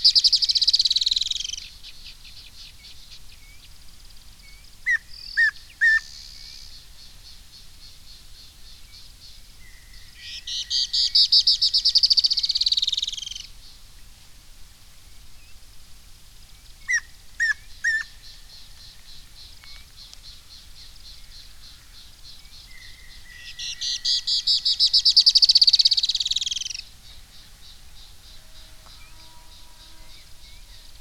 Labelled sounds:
Many-striped Canastero (Asthenes flammulata)
- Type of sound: song